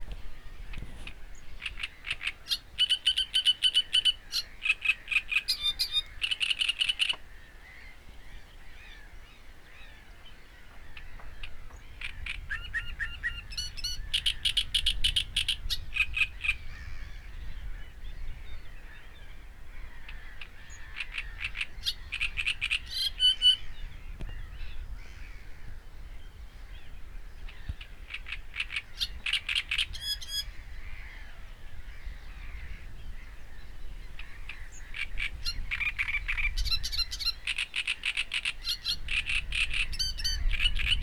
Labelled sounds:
Great Reed Warbler (Acrocephalus arundinaceus)
- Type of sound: song
- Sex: male
- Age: adult
- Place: Gmina Pilzno (near Dobrków), Dębica County, Podkarpackie Voivodeship, Poland
- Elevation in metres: 200
- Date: 2022-06-04 09:00